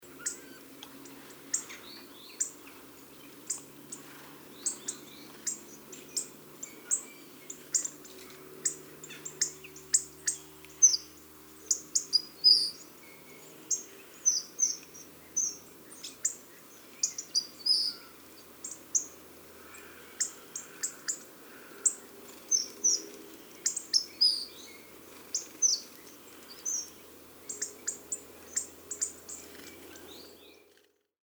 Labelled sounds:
Hawfinch (Coccothraustes coccothraustes)
- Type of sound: call, song
- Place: Helgøya, Ringsaker, Hedmark, Norway
- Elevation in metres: 280
- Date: 2021-03-03 12:52